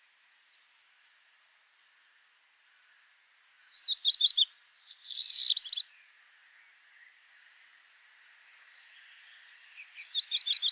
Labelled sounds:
Black Redstart (Phoenicurus ochruros)
- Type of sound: song